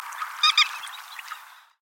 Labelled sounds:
Bar-tailed Godwit (Limosa lapponica)
- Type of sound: flight call
- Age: juvenile
- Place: Chablais de Cudrefin, VD, Switzerland
- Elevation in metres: 420
- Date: 2014-09-18 14:30